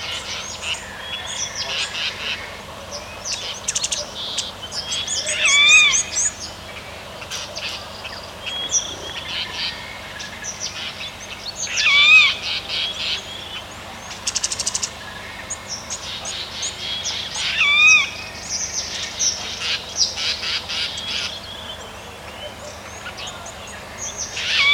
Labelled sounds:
Golden-tailed Woodpecker (Campethera abingoni)
- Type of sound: call